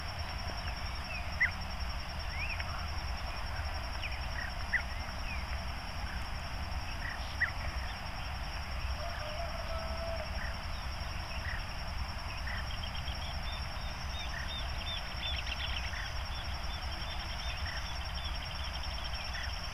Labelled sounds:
Dot-winged Crake (Laterallus spiloptera)
- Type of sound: call
- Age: adult
- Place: Quitéria, Rio Grande, Rio Grande do Sul, Brazil
- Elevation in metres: 0
- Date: 2022-03-06 07:11